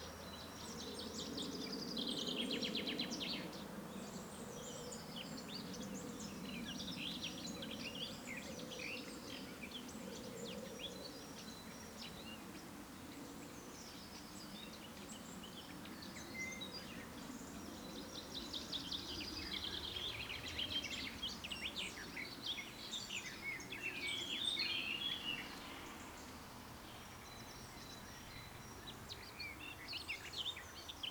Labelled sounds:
Eurasian Blackcap (Sylvia atricapilla)